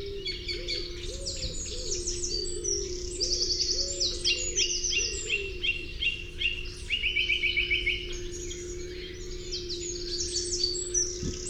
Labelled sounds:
Song Thrush (Turdus philomelos)
- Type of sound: song